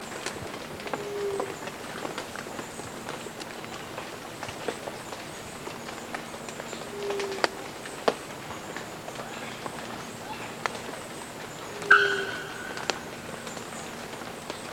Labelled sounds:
Ruddy Quail-Dove (Geotrygon montana)
- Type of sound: song
- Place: Ubatuba - Folha Seca road, Sao Paulo, Brazil
- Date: 2004-07-23 09:15
- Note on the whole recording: ID certainty 100%. (Archiv. tape 322 side A track 10 seq. A)